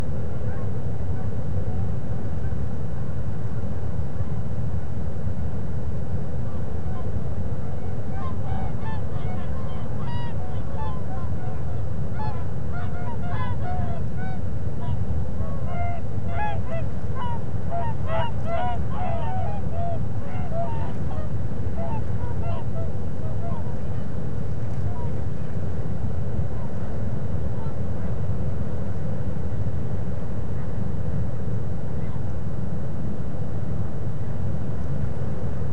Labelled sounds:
Whooper Swan (Cygnus cygnus)
- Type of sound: flight call
- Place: Tory Island, County Donegal, County Donegal, Ireland
- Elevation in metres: 10
- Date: 2021-10-20 08:00